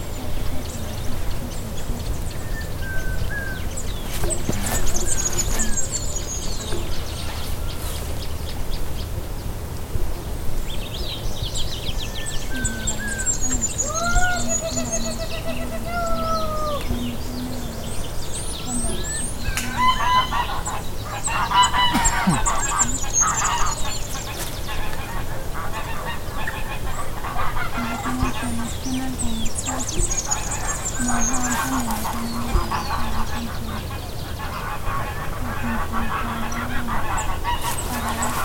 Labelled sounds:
Chestnut-crowned Antpitta (Grallaria ruficapilla)
- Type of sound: song